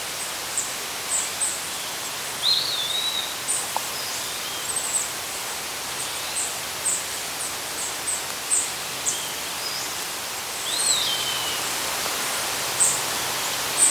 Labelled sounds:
Eastern Wood Pewee (Contopus virens)
- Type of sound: song
- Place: Morningtide Open Space, Marrowstone, Jefferson County, Washington, United States
- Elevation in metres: 40
- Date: 2021-08-01 08:30
- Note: Out of range vagrant; 2nd record for Washington state